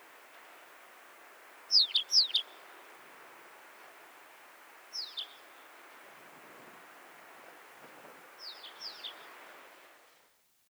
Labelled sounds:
New Zealand Pipit (Anthus novaeseelandiae)
- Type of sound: song